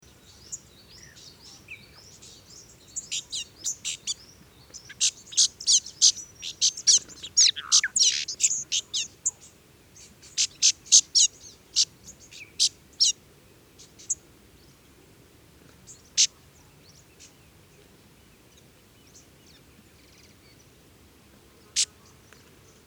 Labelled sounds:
Brown Thornbill (Acanthiza pusilla)
- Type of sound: call
- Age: adult
- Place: Bakers Beach, Tasmania, Australia
- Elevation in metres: 10
- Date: 2020-06-24 09:30